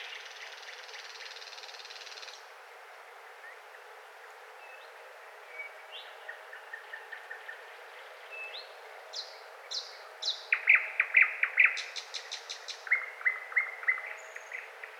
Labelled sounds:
Thrush Nightingale (Luscinia luscinia)
- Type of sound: song